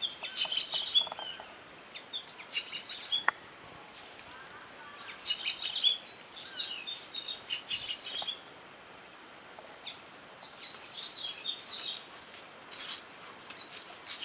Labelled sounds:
Purple-throated Euphonia (Euphonia chlorotica)
- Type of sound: song